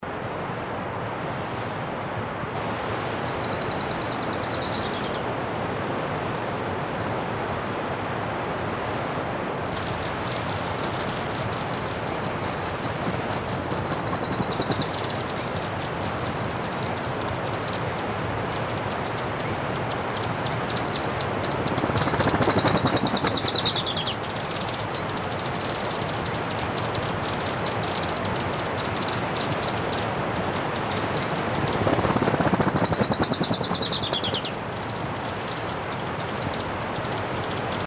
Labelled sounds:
Pale-legged Warbler (Myiothlypis signata)
- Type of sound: duet, song
- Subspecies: flavovirens
- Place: Bolivia La Paz: Sayani, Zongo Valley, Bolivia
- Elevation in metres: 2600
- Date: 1987-04-10